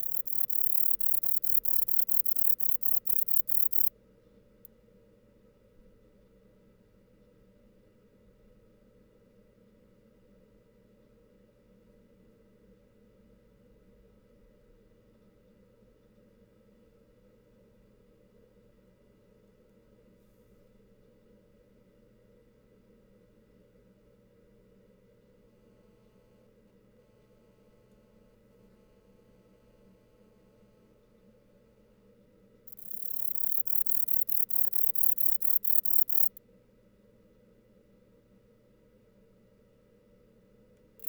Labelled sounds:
Bicolorana bicolor
- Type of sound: calling song